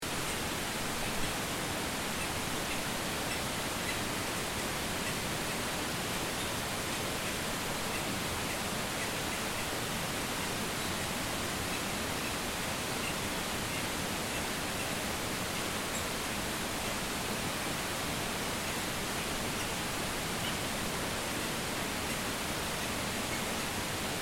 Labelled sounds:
Red-bellied Grackle (Hypopyrrhus pyrohypogaster)
- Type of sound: call
- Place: La Estrella, Antioquia, Colombia
- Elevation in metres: 2100
- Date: 2017-07-04 16:00
- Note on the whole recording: Same group as XC465706 but 4 minutes later